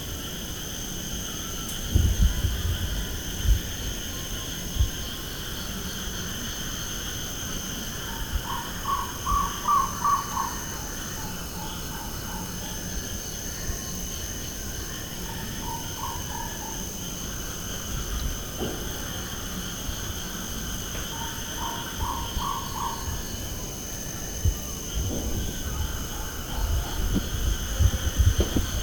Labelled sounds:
Jungle Owlet (Glaucidium radiatum)
- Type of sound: call